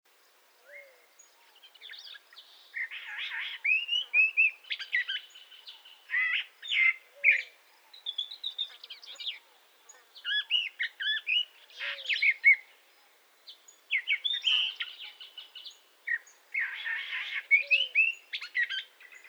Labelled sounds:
Crissal Thrasher (Toxostoma crissale)
- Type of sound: song
- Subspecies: crissale
- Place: San Bernardino National Wildlife Refuge, Cochise County, Arizona, United States
- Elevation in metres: 1100
- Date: 2013-07-26 11:52
- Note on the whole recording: first recording of this individual; a rather mimetic song?; ID confirmed later; appeared to be an adult (but song sounds "rough" like from an unpracticed bird?); song given from down inside a mesquite thicket